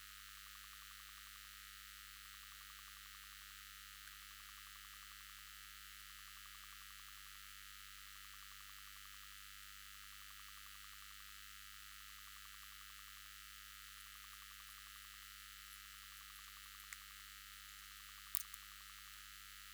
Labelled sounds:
Dodecanese Bright Bush-cricket (Poecilimon deplanatus)
- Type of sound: calling song, female song
- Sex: female, male
- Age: adult
- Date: 2005-06-01
- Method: studio recording
- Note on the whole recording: original filename: PODE0512.wav, Stereo M+W, 1 kHz HP